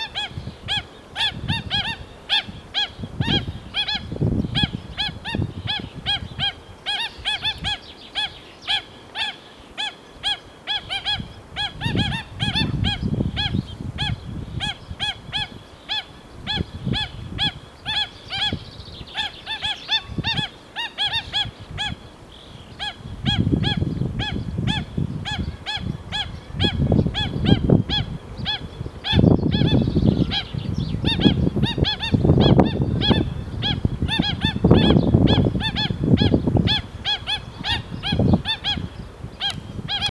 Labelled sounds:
Pied Stilt (Himantopus leucocephalus)
- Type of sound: call